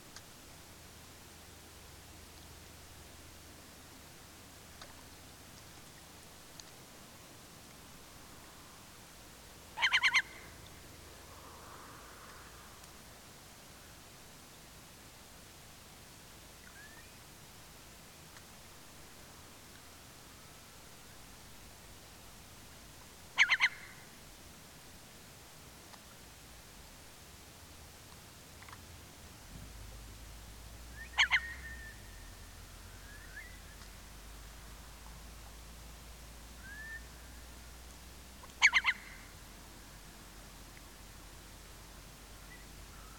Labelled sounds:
Eurasian Curlew (Numenius arquata)